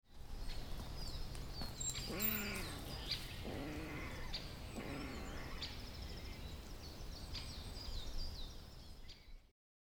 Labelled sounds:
Water Rail (Rallus aquaticus)
- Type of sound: call
- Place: Gmina Iłowo-Osada (near Iłowo-Osada), działdowski, warmińsko-mazurskie, Poland
- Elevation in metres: 140
- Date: 2017-04-08 09:30